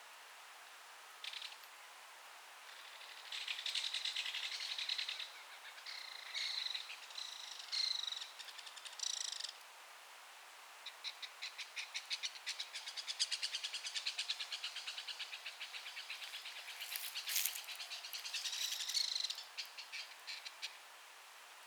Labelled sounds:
Belted Kingfisher (Megaceryle alcyon)